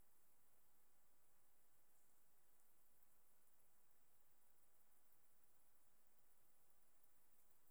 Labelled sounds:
Long-winged Conehead (Conocephalus fuscus)
- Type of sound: calling song
- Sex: male
- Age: adult
- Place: Plasmolen Riethorsterweg, Netherlands
- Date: 2020-08-29 21:08